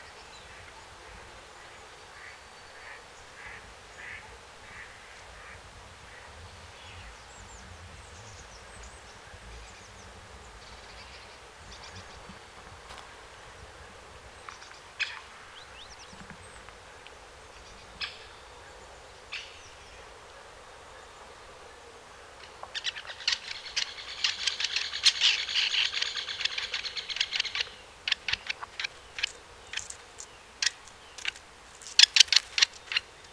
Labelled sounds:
Great Spotted Woodpecker (Dendrocopos major)
- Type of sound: alarm call